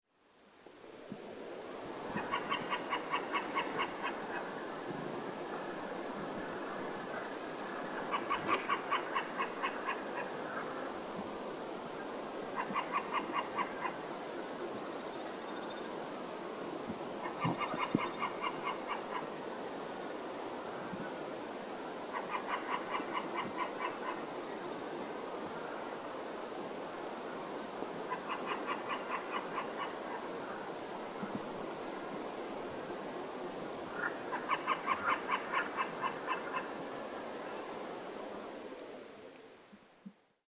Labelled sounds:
Short-eared Owl (Asio flammeus)
- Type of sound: call
- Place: Biebrza National Park, Podlaskie Voivodeship, Poland
- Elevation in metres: 110
- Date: 2015-06-02 22:30
- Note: habitat: wetland meadows